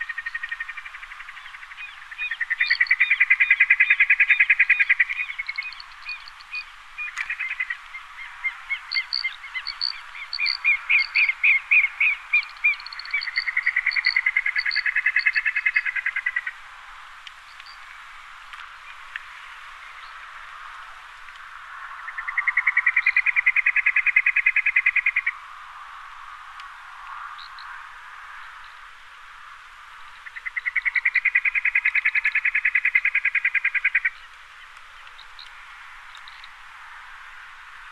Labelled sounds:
South American Snipe (Gallinago paraguaiae)
- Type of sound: song